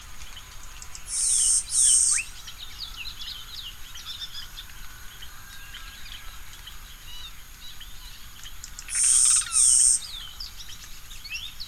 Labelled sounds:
Yellow-browed Sparrow (Ammodramus aurifrons)